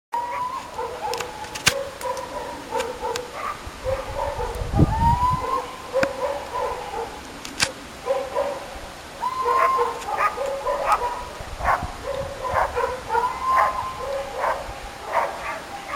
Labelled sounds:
Little Owl (Athene noctua)
- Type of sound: song
- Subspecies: indigena
- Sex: male
- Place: Toky, Pidvolochys'kyi district, Ternopil's'ka oblast, Ukraine
- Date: 2017-02-22 18:59
- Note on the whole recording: male on a pole; calling its song